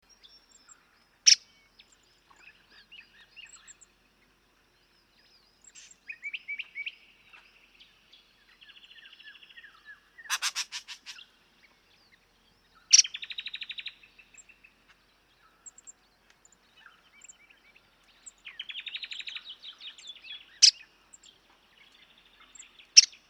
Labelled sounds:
New Caledonian Thicketbird (Cincloramphus mariae)
- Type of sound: call
- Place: Pote - Bouirou Road, France
- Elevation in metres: 240
- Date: 2015-12-19 06:40
- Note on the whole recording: calls from one of a pair in a brushy gully surrounded by disturbed open country and some second growth woodland